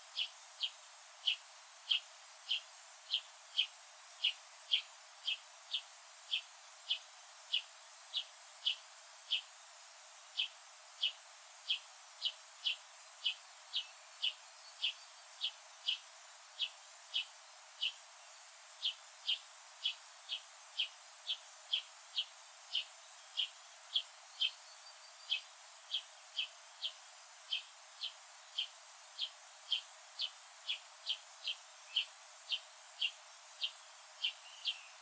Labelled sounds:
Eurasian Tree Sparrow (Passer montanus)